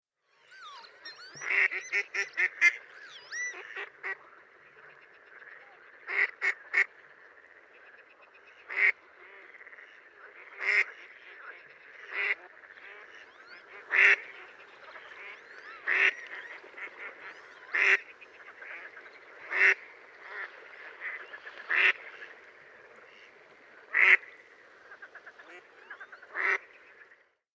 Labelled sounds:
Mallard (Anas platyrhynchos)
- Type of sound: call
- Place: Scheldevallei Zevergem, Oost-Vlaanderen, Belgium
- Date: 2009-10-15